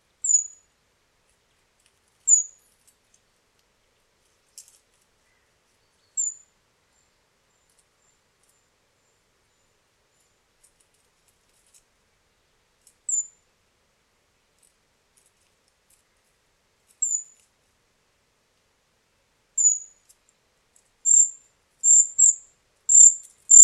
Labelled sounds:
Eurasian Treecreeper (Certhia familiaris)
- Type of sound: call